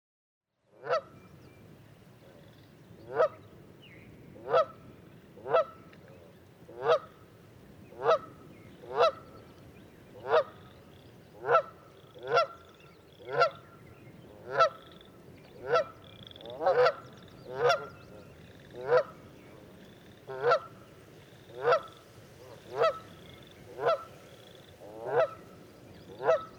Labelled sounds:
Canada Goose (Branta canadensis)
- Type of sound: call
- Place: Rice Lake NWR, Aitkin County, Minnesota, United States
- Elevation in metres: 380
- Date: 2011-05-26 16:50